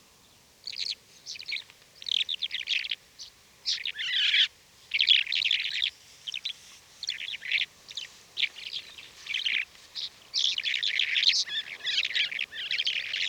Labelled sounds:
Calandra Lark (Melanocorypha calandra)
- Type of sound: call, flight call
- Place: Mas Chauvet / ISTRES, France
- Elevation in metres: 30
- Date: 2021-11-21 10:00